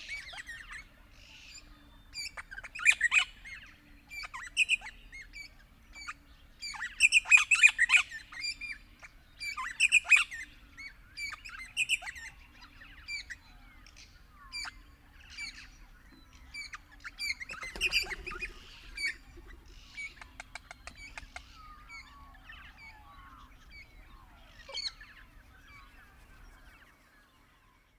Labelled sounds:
Australian Ringneck (Barnardius zonarius)